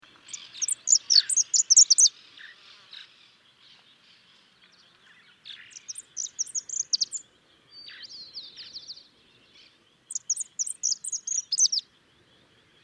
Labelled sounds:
Saffron Finch (Sicalis flaveola)
- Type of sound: song
- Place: Miramar west side, Córdoba, Argentina
- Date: 2013-10-27 16:00